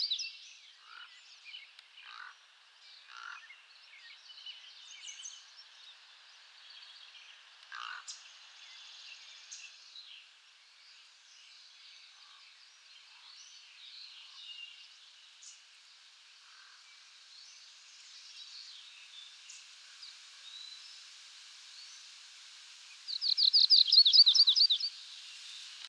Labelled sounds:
Audubon's Warbler (Setophaga auduboni)
- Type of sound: song